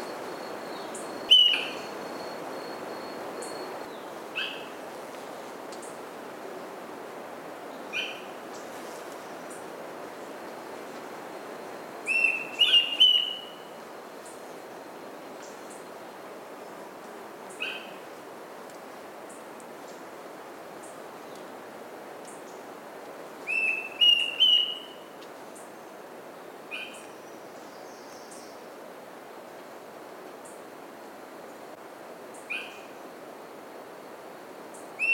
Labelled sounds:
Cundinamarca Antpitta (Grallaria kaestneri)
- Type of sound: song